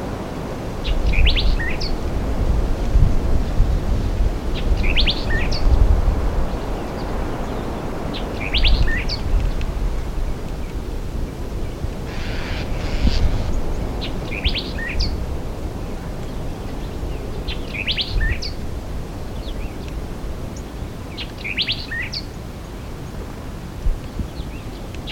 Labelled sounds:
White-eyed Vireo (Vireo griseus)
- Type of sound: song